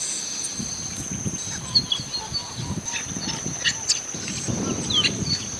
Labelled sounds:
Azure Gallinule (Porphyrio flavirostris)
- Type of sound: song
- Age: adult
- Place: Piscicultura - Goiânia, Goiânia, Goiás, Brazil
- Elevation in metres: 700
- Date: 2019-12-23 16:28